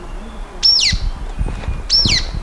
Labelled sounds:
Golden-crowned Flycatcher (Myiodynastes chrysocephalus)
- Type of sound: call
- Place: Bellavista, Tandayapa, Ecuador
- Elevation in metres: 2200
- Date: 1998-03-02